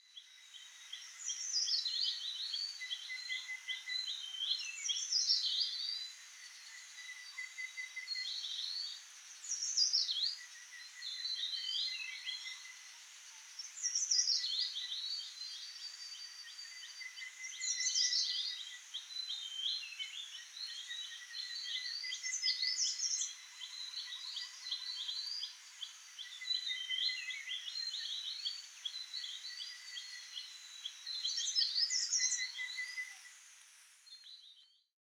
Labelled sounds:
Kloss's Leaf Warbler (Phylloscopus ogilviegranti)
- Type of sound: song
- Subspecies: klossi
- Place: Ban Tôm, Bolaven Plateau, Champasak, Laos
- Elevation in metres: 1300
- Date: 2022-01-29 06:20
- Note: 2-3 birds singing at dawn